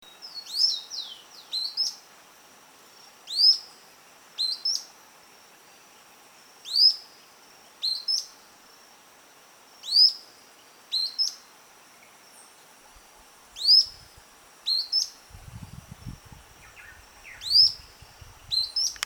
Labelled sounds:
Grey-bellied Spinetail (Synallaxis cinerascens)
- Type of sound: song
- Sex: male
- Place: Araponga, Minas Gerais, Brazil
- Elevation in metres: 950
- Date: 2013-12-01 07:30
- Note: Sem edição. Vegetação fechada de ramaria típica do habitat do exemplar. Fazendo display comum. Macho adulto